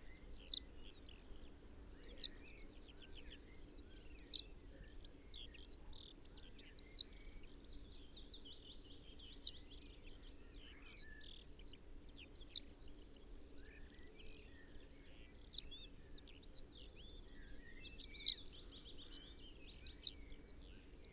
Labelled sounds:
Western Yellow Wagtail (Motacilla flava)